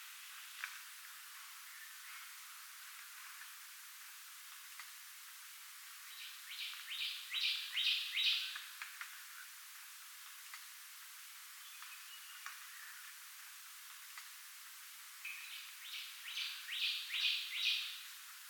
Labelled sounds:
Evergreen Forest Warbler (Bradypterus lopezi)
- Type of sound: song